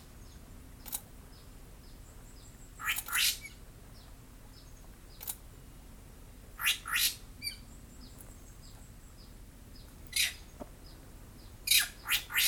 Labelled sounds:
Greater Racket-tailed Drongo (Dicrurus paradiseus)
- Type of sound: call